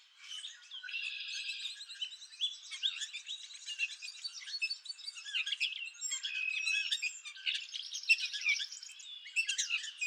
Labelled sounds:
Grey Catbird (Dumetella carolinensis)